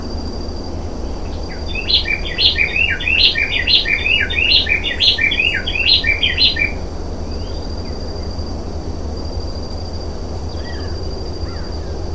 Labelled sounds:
Buff-breasted Wren (Cantorchilus leucotis)
- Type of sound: song
- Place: Refugio Biologico Binacional Mbaracayu, Paraguay
- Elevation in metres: 220
- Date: 2020-03-14 07:40